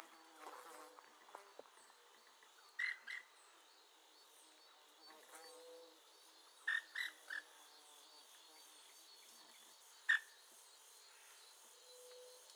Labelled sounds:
Flammulated Bamboo Tyrant (Hemitriccus flammulatus)
- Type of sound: call
- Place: Guayaramerin, Vaca Diez, Beni Department, Bolivia
- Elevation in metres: 130
- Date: 2023-09-05 08:55